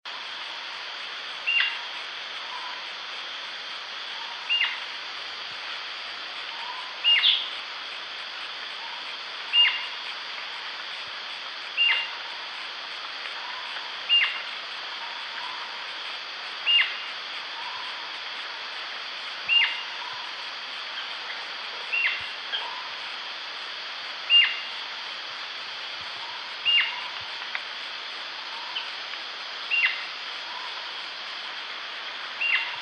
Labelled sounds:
Amazonian Royal Flycatcher (Onychorhynchus coronatus)
- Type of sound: call
- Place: Rio Tapajós, Apuí, Amazonas, Brazil
- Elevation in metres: 112
- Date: 2008-03-12 14:02